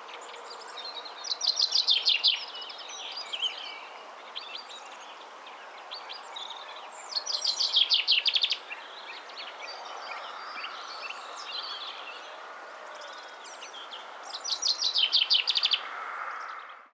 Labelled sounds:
Common Chaffinch (Fringilla coelebs)
- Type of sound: song